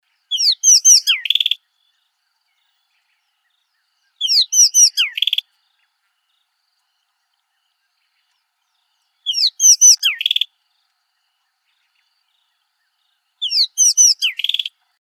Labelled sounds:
Rattling Cisticola (Cisticola chiniana)
- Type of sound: song
- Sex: male
- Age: adult
- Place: Madibeng (near Kgomo-Kgomo), Bojanala, North West, South Africa
- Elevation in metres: 1100
- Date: 2020-12-12 06:30